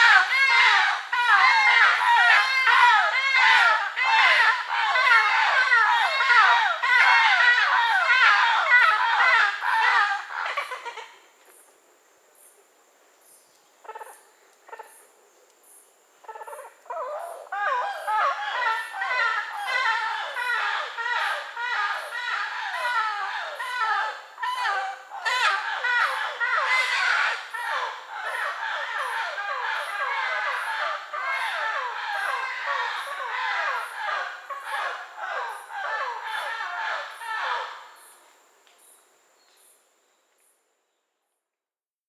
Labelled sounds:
Red-throated Caracara (Ibycter americanus)
- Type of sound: call
- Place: Reserva Natural La Isla Escondida, Orito, Putumayo, Colombia
- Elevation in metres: 850
- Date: 2019-01-01 10:30